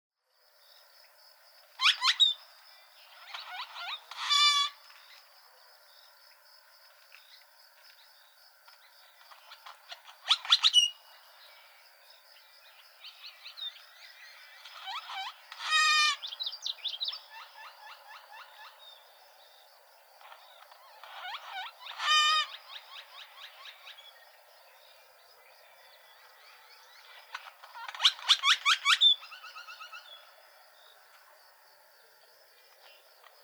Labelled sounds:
Great-tailed Grackle (Quiscalus mexicanus)
- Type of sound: song
- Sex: male
- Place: Otay Lakes, San Diego Co., California, United States
- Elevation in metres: 140
- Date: 2012-02-22 11:24